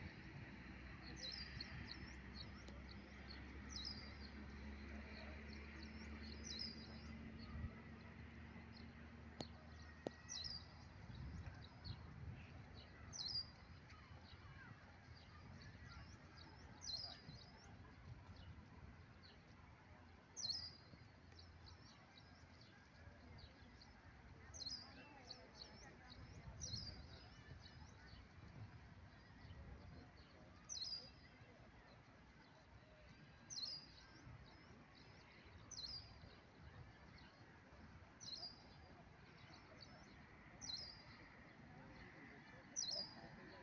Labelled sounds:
Berthelot's Pipit (Anthus berthelotii)
- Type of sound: song